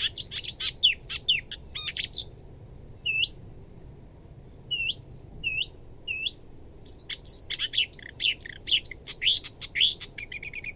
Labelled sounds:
Marsh Warbler (Acrocephalus palustris)
- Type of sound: song